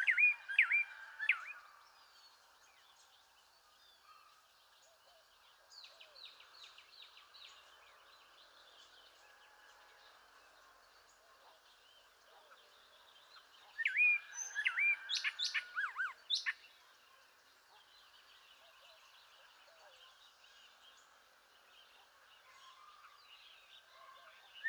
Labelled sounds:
Blue Mockingbird (Melanotis caerulescens)
- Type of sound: song